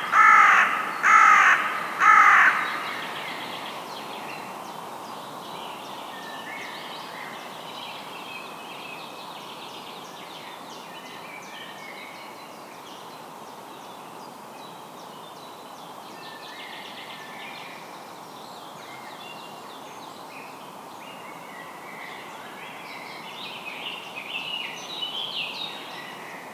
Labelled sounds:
Carrion Crow (Corvus corone)
- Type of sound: call